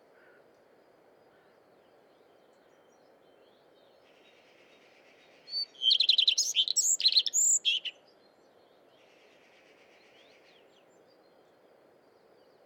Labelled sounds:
Common Redstart (Phoenicurus phoenicurus)